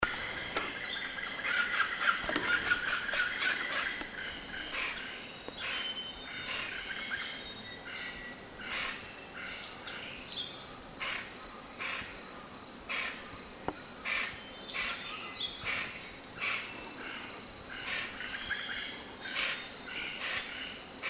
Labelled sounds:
Plain Chachalaca (Ortalis vetula)
- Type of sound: call, song
- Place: Reserva de Vida Silvestre El Armado, Olancho, Honduras
- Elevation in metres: 1900
- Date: 2013-05-10 06:00